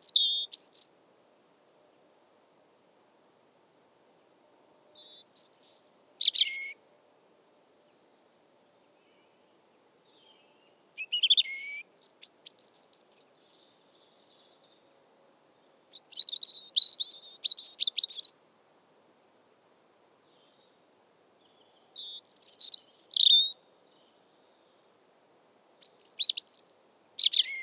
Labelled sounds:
European Robin (Erithacus rubecula)
- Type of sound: song